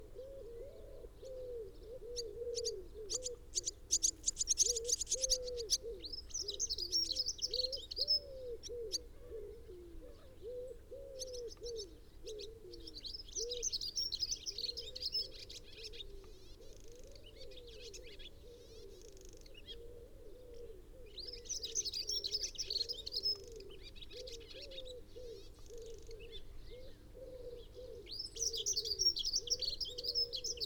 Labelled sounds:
Barn Swallow (Hirundo rustica)
- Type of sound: call, song
- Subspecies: rustica
- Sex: male
- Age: adult, juvenile
- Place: Great Britain (near Helperthorpe), North Yorkshire, England, United Kingdom
- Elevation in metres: 80
- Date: 2020-07-24 07:50
- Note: Swallow call ... dpa 4060s in parabolic to MixPre3 ... not edited ... background noise